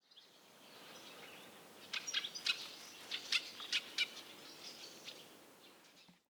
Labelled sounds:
Eurasian Tree Sparrow (Passer montanus)
- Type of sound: call, flight call
- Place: Gmina Narewka (near Siemianówka), Powiat hajnowski, Podlaskie, Poland
- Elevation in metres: 150
- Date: 2021-07-23 05:35